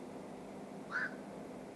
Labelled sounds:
Black-crowned Night Heron (Nycticorax nycticorax)
- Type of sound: nocturnal flight call
- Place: Aigues-Vives, Gard, Occitanie, France
- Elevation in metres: 40
- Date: 2020-04-06 20:46